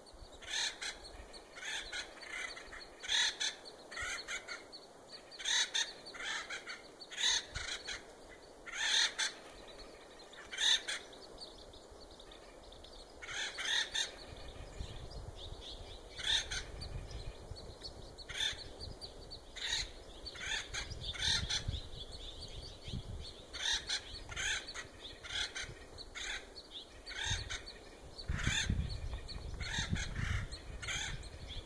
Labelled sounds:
Acorn Woodpecker (Melanerpes formicivorus)
- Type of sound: call